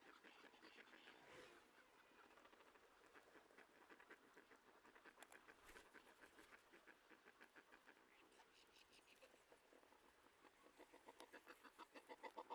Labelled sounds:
Antarctic Petrel (Thalassoica antarctica)